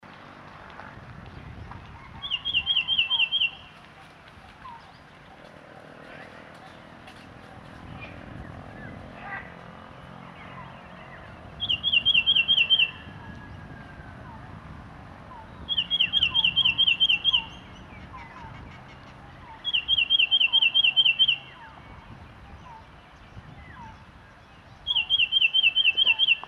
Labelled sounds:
Common Iora (Aegithina tiphia)
- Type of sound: call
- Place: ตำบล บางม่วง, อำเภอ ตะกั่วป่า, พังงา, Thailand
- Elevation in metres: 10
- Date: 2019-02-25 11:55